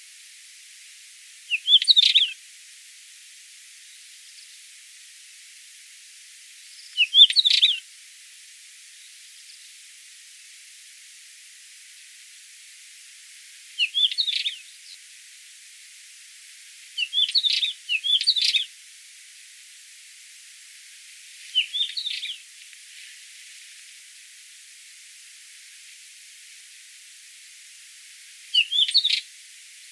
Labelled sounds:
Northern Wheatear (Oenanthe oenanthe)
- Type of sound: song